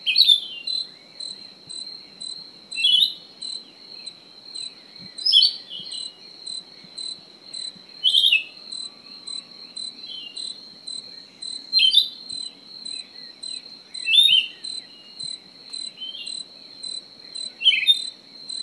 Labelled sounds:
Maranon Thrush (Turdus maranonicus)
- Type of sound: song